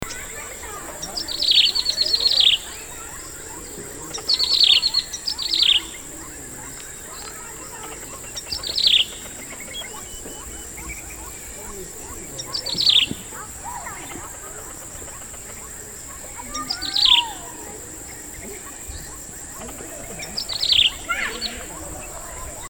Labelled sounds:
Yellow-bellied Prinia (Prinia flaviventris)
- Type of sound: song
- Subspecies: latrunculus
- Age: adult
- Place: Kinabatangan District (near Kinabatangan), Bahagian Sandakan, Sabah, Malaysia
- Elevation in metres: 10
- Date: 2022-05-26 16:30